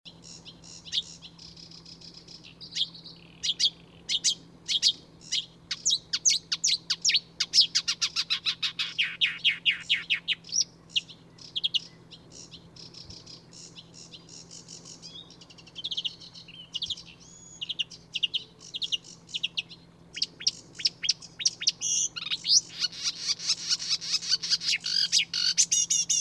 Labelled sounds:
Marsh Warbler (Acrocephalus palustris)
- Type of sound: song
- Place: Skare, Sandsöya, Möre og Romsdal, Norway
- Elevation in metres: 7
- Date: 2011-06-12 01:34